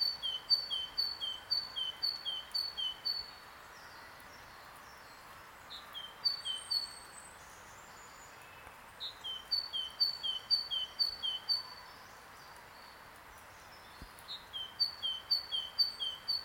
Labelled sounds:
Great Tit (Parus major)
- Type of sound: song